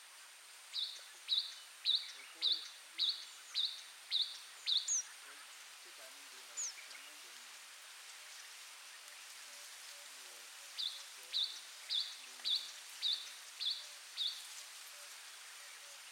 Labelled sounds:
Red-faced Cisticola (Cisticola erythrops)
- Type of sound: song
- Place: Abrafo Forest, Ghana
- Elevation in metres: 170
- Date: 2023-01-01 07:00